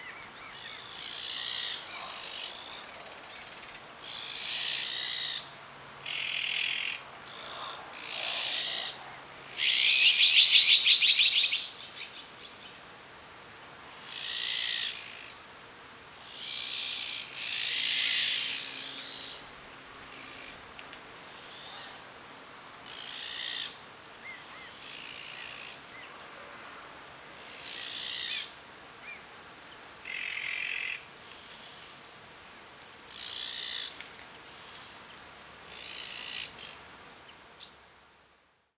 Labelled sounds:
Iberian Magpie (Cyanopica cooki)